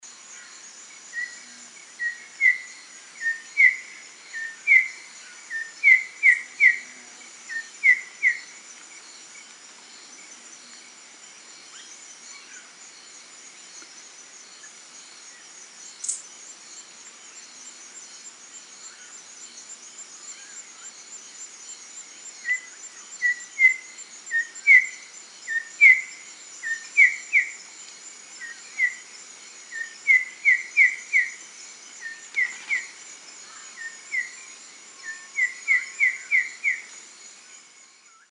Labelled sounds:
White-browed Antpitta (Hylopezus ochroleucus)
- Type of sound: song
- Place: Cavernas do Peruaçu National Park, Brazil
- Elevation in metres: 750
- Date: 1999-12-21 19:45
- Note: Caatinga. At dusk